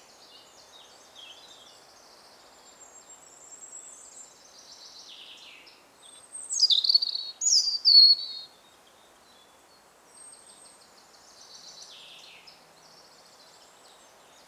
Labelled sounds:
European Robin (Erithacus rubecula)
- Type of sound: song